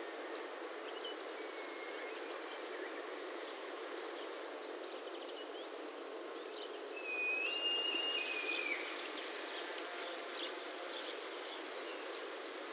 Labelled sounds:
Red Kite (Milvus milvus)
- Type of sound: call